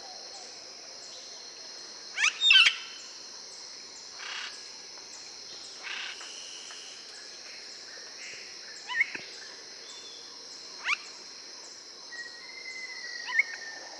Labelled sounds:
Red-fan Parrot (Deroptyus accipitrinus)
- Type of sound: call
- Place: Serra dos Carajás. Grota Funda road, Brazil
- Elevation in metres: 240
- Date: 2005-10-28 07:10